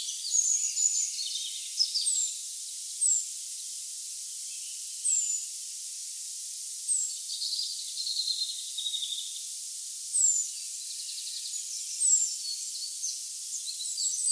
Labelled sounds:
European Robin (Erithacus rubecula)
- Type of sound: alarm call